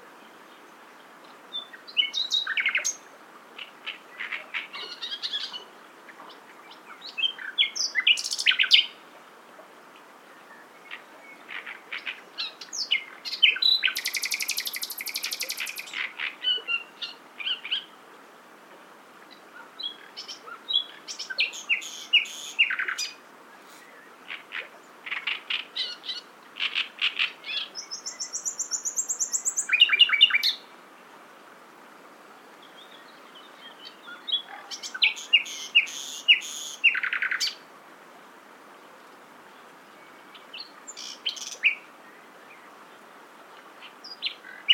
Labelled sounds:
Common Nightingale (Luscinia megarhynchos)
- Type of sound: song